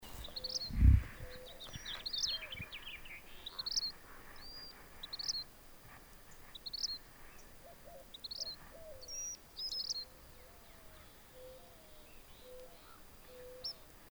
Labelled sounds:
Vermilion Flycatcher (Pyrocephalus obscurus)
- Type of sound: call, song
- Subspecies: flammeus
- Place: San Simon Cienega, Cochise County, Arizona, United States
- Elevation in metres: 1100
- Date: 2011-07-14 07:46
- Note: one song labeled as being a flight song, but not which one! [dumb]